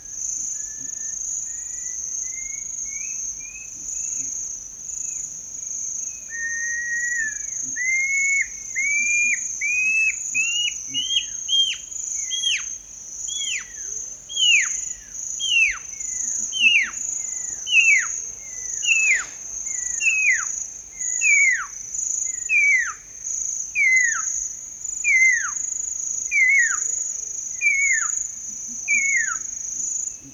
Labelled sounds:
Pearl-spotted Owlet (Glaucidium perlatum)
- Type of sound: song
- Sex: female, male
- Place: Ndutu Kati Kati Camp, Tanzania
- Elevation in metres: 1600
- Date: 2017-02-12 21:45
- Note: Natural vocalization from dueting pair. Second bird comes in at :06